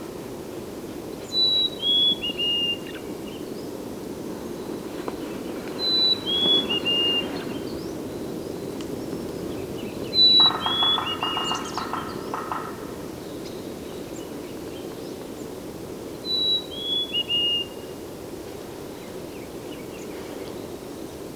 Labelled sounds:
Mountain Chickadee (Poecile gambeli)
- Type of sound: song
- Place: Big Bar Lake, British Columbia, Canada
- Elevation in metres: 1100
- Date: 2019-04-28 13:30